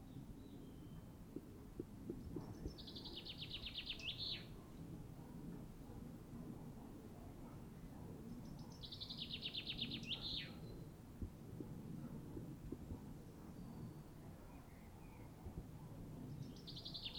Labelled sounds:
Common Chaffinch (Fringilla coelebs)
- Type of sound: song